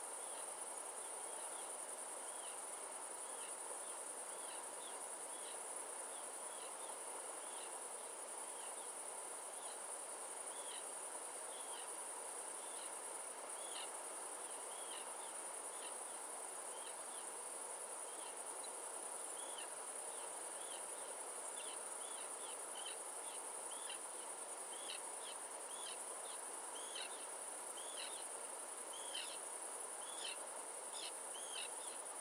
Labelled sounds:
Arctic Tern (Sterna paradisaea)
- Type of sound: nocturnal flight call